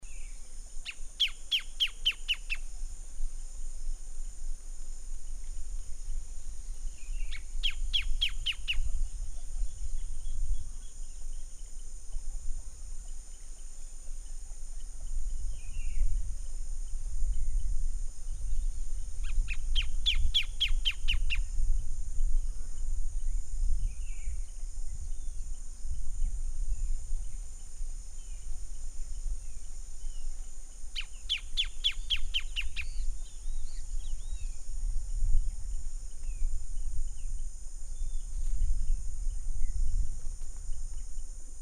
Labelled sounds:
Greater Thornbird (Phacellodomus ruber)
- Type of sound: Short Song
- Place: Barba Azul Nature Reserve, Bolivia
- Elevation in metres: 200
- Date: 2011-03-27